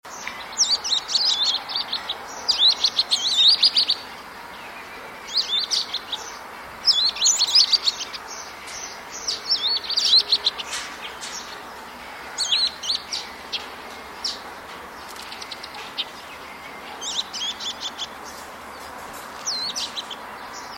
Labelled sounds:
White-backed Mousebird (Colius colius)
- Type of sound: call
- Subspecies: damarensis
- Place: Windhoek, Namibia
- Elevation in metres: 1670
- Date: 2009-11-10 06:36